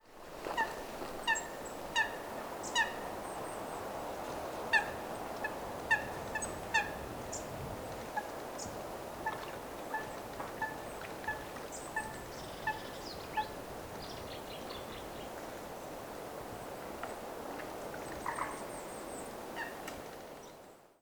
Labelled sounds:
Eurasian Coot (Fulica atra)
- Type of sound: call
- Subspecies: atra
- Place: Port-la-Nouvelle, Aude, Languedoc-Roussillon, France
- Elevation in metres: 0
- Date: 2015-11-08 13:00